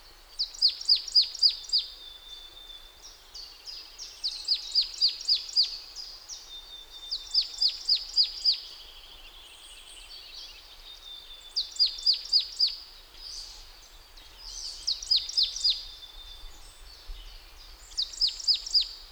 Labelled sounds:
Marsh Tit (Poecile palustris)
- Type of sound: song